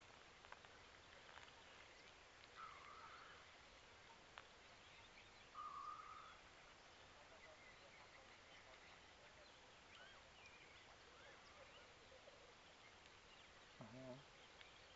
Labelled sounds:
Black Grouse (Lyrurus tetrix)
- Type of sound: song
- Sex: male
- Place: Poretskiy rayon, Chuvashia, Russian Federation
- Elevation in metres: 80
- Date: 2013-04-21 05:00